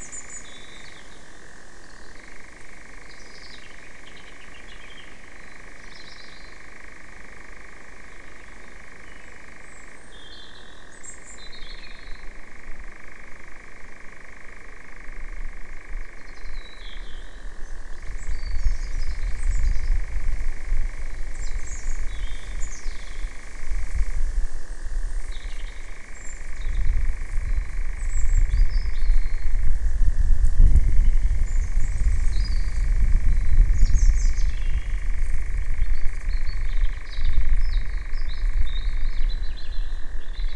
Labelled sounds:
European Nightjar (Caprimulgus europaeus)